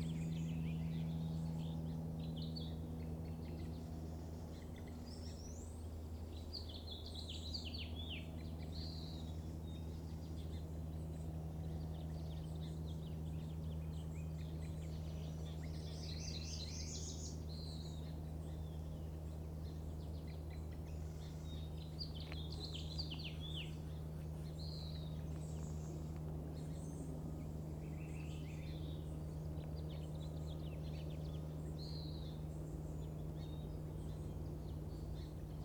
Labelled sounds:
Northern Parula (Setophaga americana)
- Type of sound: song